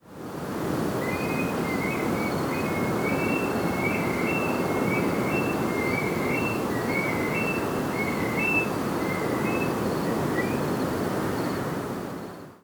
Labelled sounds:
Eurasian Stone-curlew (Burhinus oedicnemus)
- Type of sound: flight call
- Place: Quinta Palmeiras (near Luz (Luz de Tavira)), Tavira, Faro, Portugal
- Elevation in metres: 20
- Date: 2023-04-07 01:50